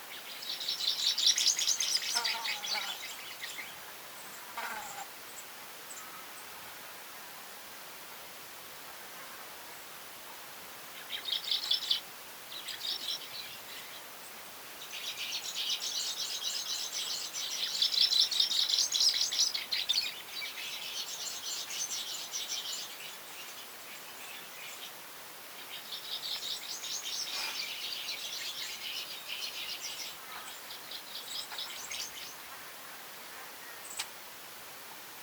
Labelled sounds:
Patagonian Yellow Finch (Sicalis lebruni)
- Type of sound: song